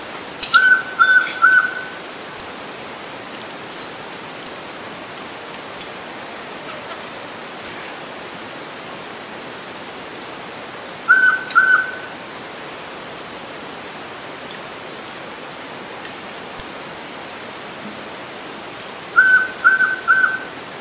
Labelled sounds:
East Brazilian Pygmy Owl (Glaucidium minutissimum)
- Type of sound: song
- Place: Jataí, State of Goiás, Brazil
- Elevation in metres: 600
- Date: 2019-01-22 14:59